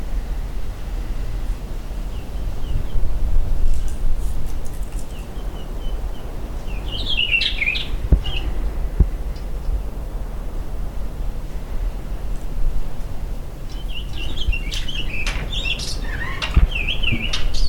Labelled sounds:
White-crowned Wheatear (Oenanthe leucopyga)
- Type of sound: call, song
- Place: Errachidia Province, Meknès-Tafilalet, Morocco
- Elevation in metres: 750
- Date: 2018-04-03 07:20
- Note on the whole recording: two interacting birds